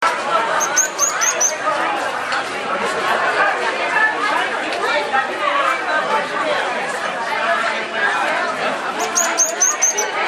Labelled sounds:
Pallid Spinetail (Cranioleuca pallida)
- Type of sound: call
- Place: São Lourenço, Minas Gerais, Brazil
- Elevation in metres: 900
- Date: 2011-09-18 10:00